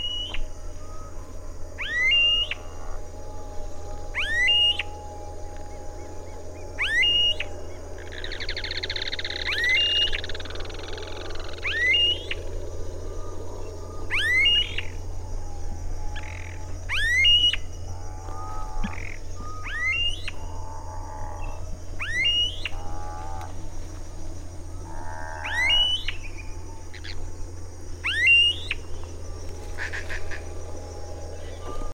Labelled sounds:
Smooth-billed Ani (Crotophaga ani)
- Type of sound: song